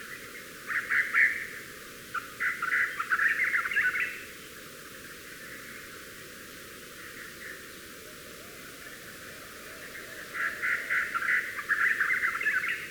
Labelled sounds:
Little Greenbul (Eurillas virens)